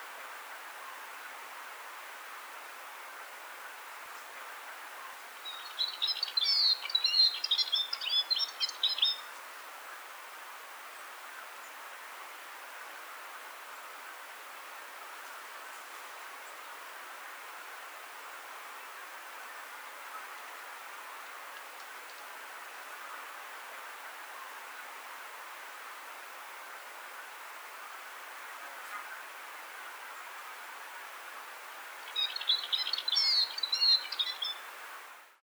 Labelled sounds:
Scarlet-bellied Mountain Tanager (Anisognathus igniventris)
- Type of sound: song